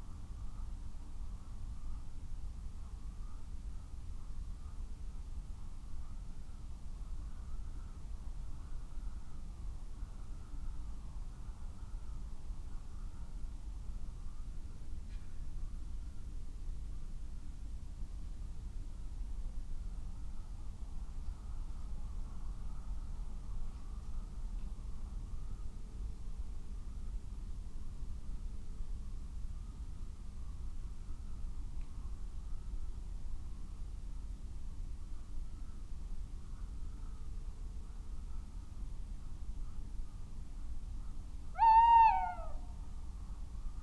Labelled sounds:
Tawny Owl (Strix aluco)